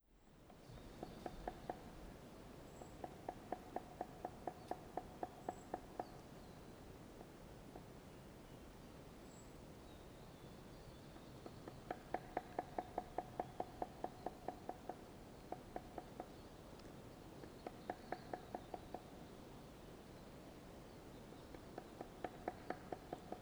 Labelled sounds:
Black Woodpecker (Dryocopus martius)
- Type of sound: nest building
- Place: Iia, Saarde Parish, Viljandi maakond, Estonia
- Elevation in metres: 50
- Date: 2020-03-24 08:00
- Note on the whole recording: Bird tapping while excavating a nesthole